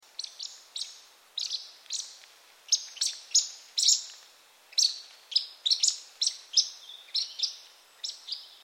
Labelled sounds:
Eurasian Woodcock (Scolopax rusticola)
- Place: Knyszyn Forest, Poland
- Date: 2012-07-07 3:00
- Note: 2 birds in chase